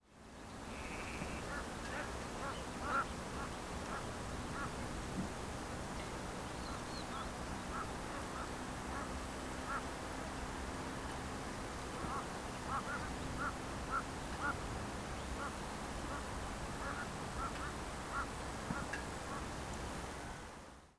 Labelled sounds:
Northern Raven (Corvus corax)
- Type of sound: call
- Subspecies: tingitanus
- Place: Tinja, Gouvernorat de Bizerte, Tunisia
- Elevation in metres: 0
- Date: 2015-11-12 12:30
- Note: A group of 10 birds attacking a (late) Circaetus gallicus